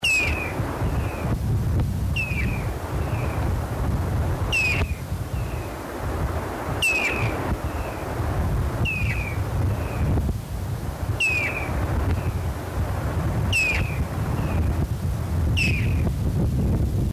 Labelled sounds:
Tawny Antpitta (Grallaria quitensis)
- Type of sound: call
- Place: Parque Natural Cocuy, Colombia
- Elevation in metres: 4800
- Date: 2008-01-09 06:15